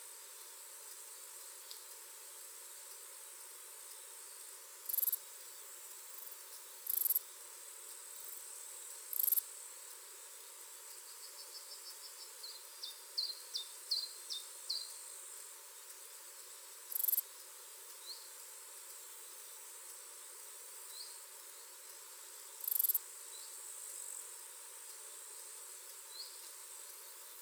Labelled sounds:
Common Chiffchaff (Phylloscopus collybita)